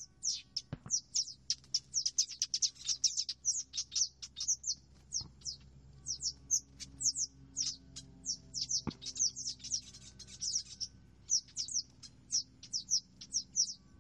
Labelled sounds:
Black-headed Weaver (Ploceus melanocephalus)